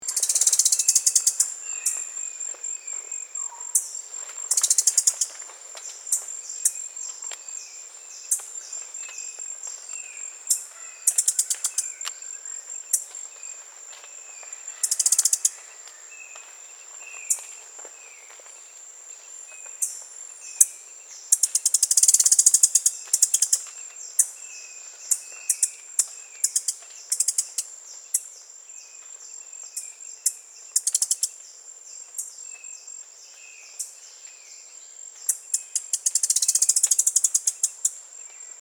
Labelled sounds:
Orange-billed Sparrow (Arremon aurantiirostris)
- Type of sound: call
- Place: Achiote Road, Colón, Panama
- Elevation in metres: 50
- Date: 2009-03-25 08:00